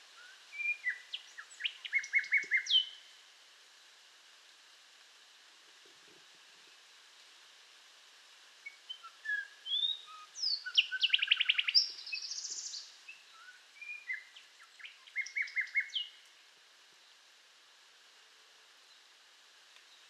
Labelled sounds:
Sinaloa Wren (Thryophilus sinaloa)
- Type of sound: song